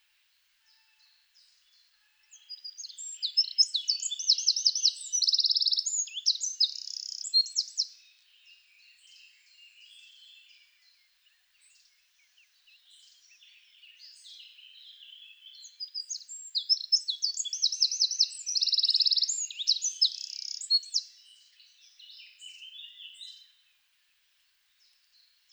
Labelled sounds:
Eurasian Wren (Troglodytes troglodytes)
- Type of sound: song